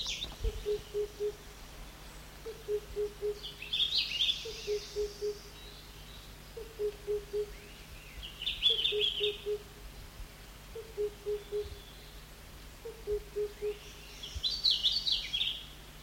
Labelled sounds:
Himalayan Cuckoo (Cuculus saturatus)
- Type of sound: song
- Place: Wolong, China
- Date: 1999-06-04
- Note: Previously published on AVoCet as AV5023. Certainty: 100%. ID determined by: not specifically indicated; recordist normally sees birds recorded and indicates if any question; distinctive. GPS: xeno-canto